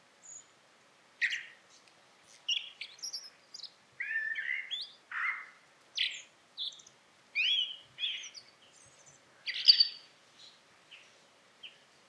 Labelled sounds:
Common Blackbird (Turdus merula)
- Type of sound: subsong
- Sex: male
- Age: adult
- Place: Arrondissement de Montbard (near Chassey), Côte-d'Or, Bourgogne-Franche-Comté, France
- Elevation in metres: 311
- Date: 2021-10-23 14:20
- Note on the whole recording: Placed 50 cm from the ground in a shrub that still has a few leaves (Lonicera fragrantissima). I record with a Parabole dish about 4 meters away. The song is extremely discreet and hardly noticeable, interspersed with very sensual chirps